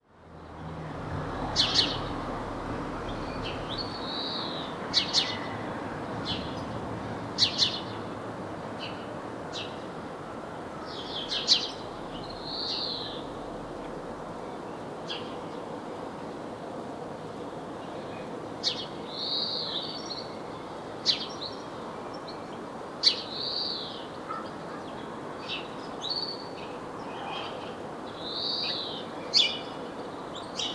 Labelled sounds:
House Sparrow (Passer domesticus)
- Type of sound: call
- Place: Santa Maria, Mato Santo Espírito(near Tavira), Tavira, Faro, Portugal
- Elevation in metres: 30
- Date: 2020-03-11 07:19